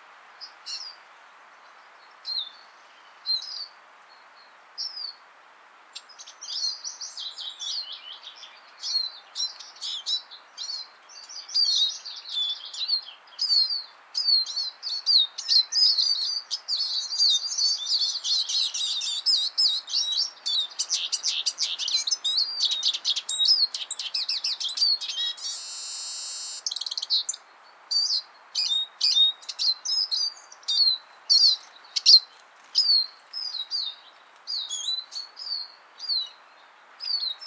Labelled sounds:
Eurasian Siskin (Spinus spinus)